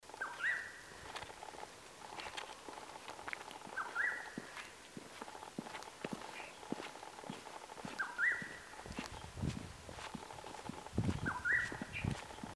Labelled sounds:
Black-streaked Scimitar Babbler (Erythrogenys gravivox)
- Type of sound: call
- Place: Kun Ming Shi, Yun Nan Sheng, China
- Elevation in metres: 2000
- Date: 2015-02-10 10:00